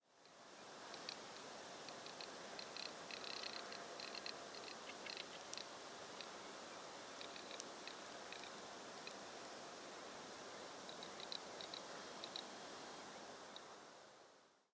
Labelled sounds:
Garganey (Spatula querquedula)
- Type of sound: nocturnal flight call
- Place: Tarnos, Landes, Nouvelle-Aquitaine, France
- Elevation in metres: 40
- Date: 2022-03-16 05:00